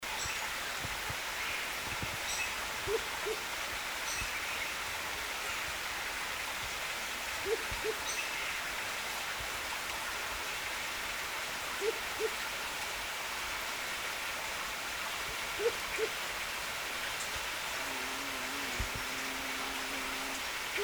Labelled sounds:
Lesson's Motmot (Momotus lessonii)
- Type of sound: song
- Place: La Paz, La Paz, Departamento de La Paz, Honduras
- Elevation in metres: 850
- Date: 2019-12-28 08:00
- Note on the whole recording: Grabado con Olympus LS-P4 a 1.5 km de la ciudad de la Paz con direccion a tierra colorada saliendo por la cueva del leon